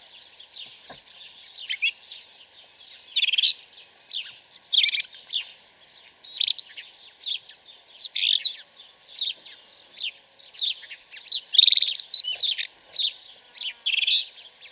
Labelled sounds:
Rufous-tailed Scrub Robin (Cercotrichas galactotes)
- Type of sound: song